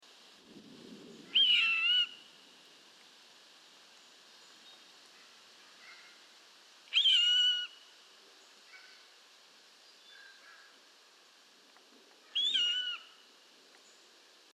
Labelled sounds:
Steller's Jay (Cyanocitta stelleri)
- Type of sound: call, mimicry/imitation
- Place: Cerro Cinco Millas, near Madera, Chihuahua, Mexico
- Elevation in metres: 2700
- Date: 2021-08-10 15:19
- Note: subspecies murky, between macrolopha and diademata?; macrolopha by van Rossem p. 174, probably OK with IOC, but see Phillips et al. 1964; calls from a Steller's Jay, seeming like an imitation of a hawk